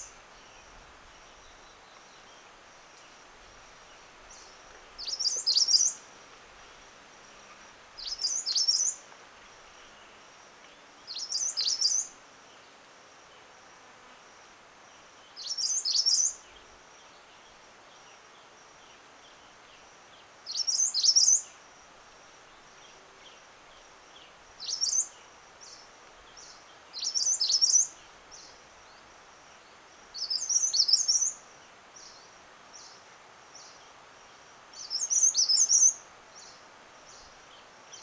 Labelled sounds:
Davison's Leaf Warbler (Phylloscopus intensior)